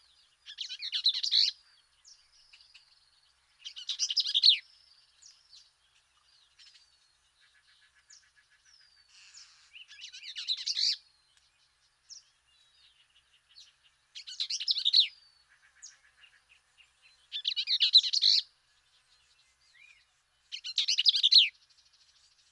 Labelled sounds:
Bell's Vireo (Vireo bellii)
- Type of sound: song
- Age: adult
- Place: Salina, Sinaloa, Mexico
- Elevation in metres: 0
- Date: 2020-06-27 09:30